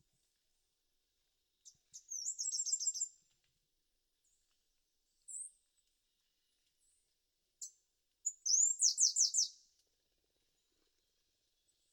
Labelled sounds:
Rufous-capped Brushfinch (Atlapetes pileatus)
- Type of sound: song
- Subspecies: pileatus
- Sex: male
- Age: adult
- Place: Concordia Municipality, Sinaloa, Mexico
- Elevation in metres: 2000
- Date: 2020-07-10 07:30